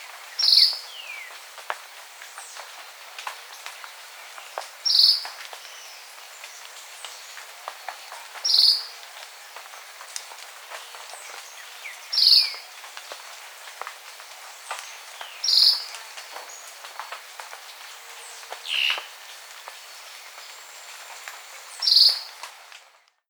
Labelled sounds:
Thick-billed Euphonia (Euphonia laniirostris)
- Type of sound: call
- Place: Mana Dulce, Cundinamarca, Colombia
- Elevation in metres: 380
- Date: 2020-03-29 14:30